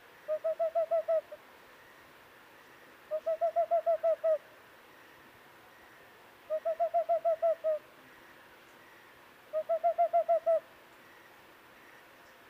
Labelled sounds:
Whiskered Screech Owl (Megascops trichopsis)
- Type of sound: song